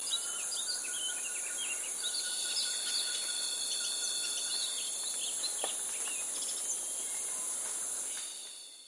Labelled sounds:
Dusky Crested Flycatcher (Elminia nigromitrata)
- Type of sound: song, subsong
- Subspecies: nigromitrata
- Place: Mikongo, Lope, Ogooué-Ivindo, Gabon
- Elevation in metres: 420
- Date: 2024-02-13 10:00